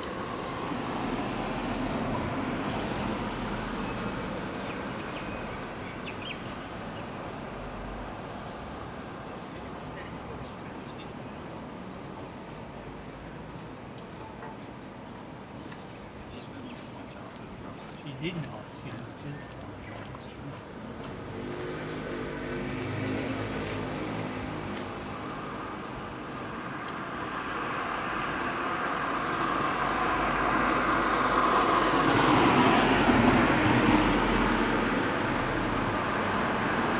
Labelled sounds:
Common Myna (Acridotheres tristis)